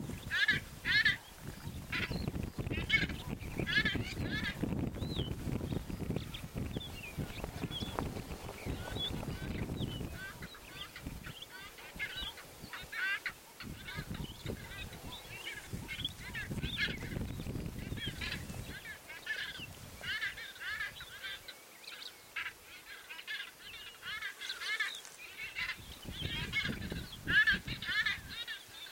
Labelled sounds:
White-bellied Bustard (Eupodotis senegalensis)
- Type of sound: song
- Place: Ol Pajeta Conservancy, Laikipia, Kenya
- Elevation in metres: 1800
- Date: 2015-05-02 18:00
- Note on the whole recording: Several birds calling at once. Windy conditions